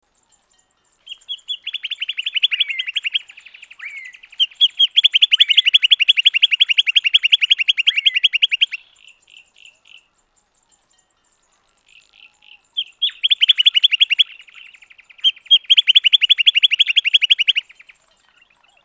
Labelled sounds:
Banded Parisoma (Curruca boehmi)
- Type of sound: song
- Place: Negele - Filtu Road, 32 km east of Negele, Ethiopia
- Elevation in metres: 1200
- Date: 2015-01-04 10:35
- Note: natural vocalization; song from a pair of birds moving high through dense thornscrub